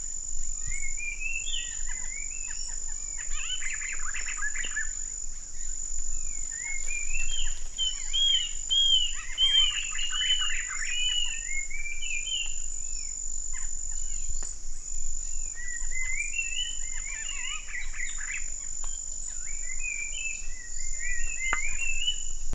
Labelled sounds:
Northern Golden Bulbul (Hypsipetes longirostris)
- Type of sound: song